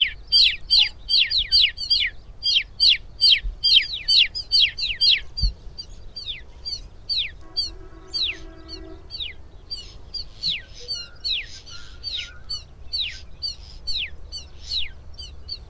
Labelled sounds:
Striated Babbler (Argya earlei)
- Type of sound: call
- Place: Nalchity Upazila, Jhalokati District, Barisal Division, Bangladesh
- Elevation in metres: 10
- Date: 2018-12-22 07:30